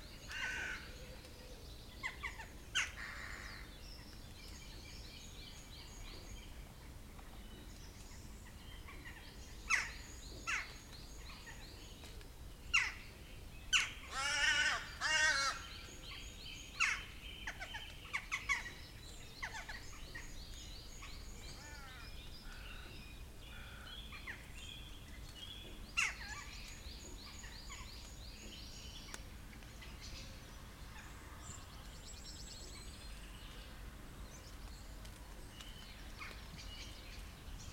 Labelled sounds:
Western Jackdaw (Coloeus monedula)